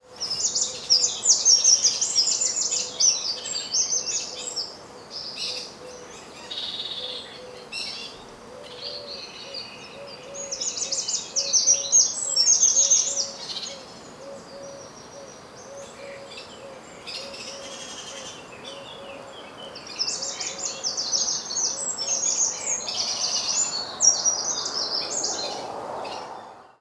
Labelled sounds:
Eurasian Wren (Troglodytes troglodytes)
- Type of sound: song
- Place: Ribeira da Assêca - Ponte São Domingos, Tavira, Faro, Portugal
- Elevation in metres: 10
- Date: 2022-07-11 07:16